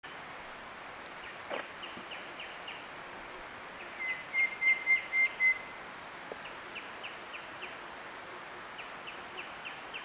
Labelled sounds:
Rufous-fronted Babbler (Cyanoderma rufifrons)
- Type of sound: call
- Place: Tambon Pran Buri, Amphoe Pran Buri, Chang Wat Prachuap Khiri Khan, Thailand
- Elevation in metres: 0
- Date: 2016-01-27 09:00